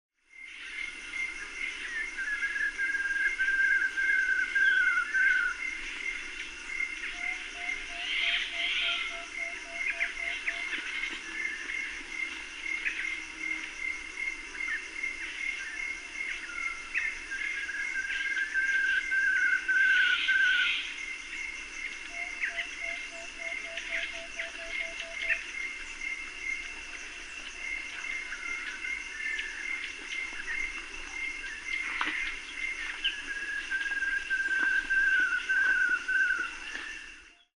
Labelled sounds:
Red-tailed Bristlebill (Bleda syndactylus)